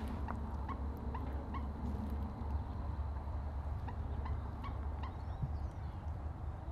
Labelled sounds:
Common Moorhen (Gallinula chloropus)
- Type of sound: call
- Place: Mykolaiv, Mykolaivs'kyi district, Lviv Oblast, Ukraine
- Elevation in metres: 280
- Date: 2023-04-22 15:30